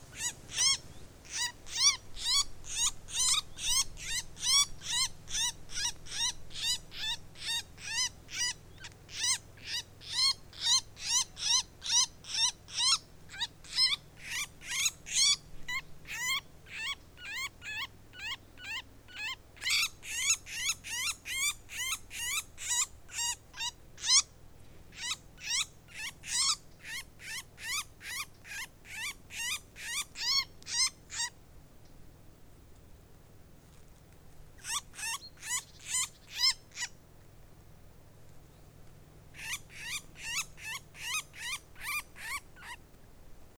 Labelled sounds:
Red-backed Shrike (Lanius collurio)
- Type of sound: call